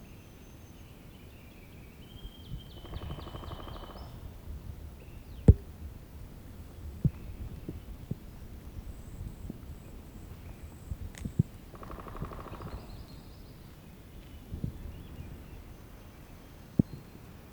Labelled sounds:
American Three-toed Woodpecker (Picoides dorsalis)
- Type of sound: drumming